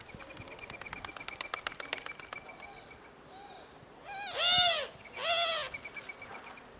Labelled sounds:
Eurasian Collared Dove (Streptopelia decaocto)
- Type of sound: call, wing flapping
- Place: Plouhinec, France
- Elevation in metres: 20
- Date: 2012-07-23 12:00